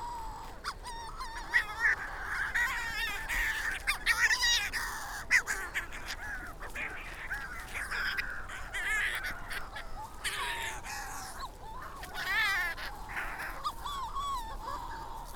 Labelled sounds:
Manx Shearwater (Puffinus puffinus)
- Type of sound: call